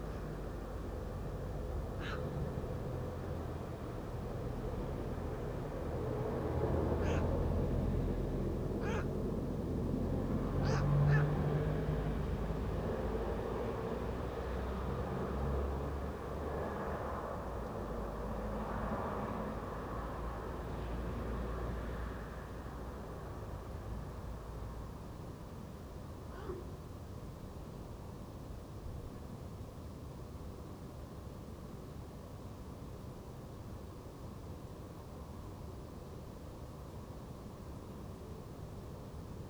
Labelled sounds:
Little Egret (Egretta garzetta)
- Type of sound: nocturnal flight call
- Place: Arrondissement de Caen (near Feuguerolles-Bully), Calvados, Normandie, France
- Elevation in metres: 60
- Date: 2022-10-02 20:48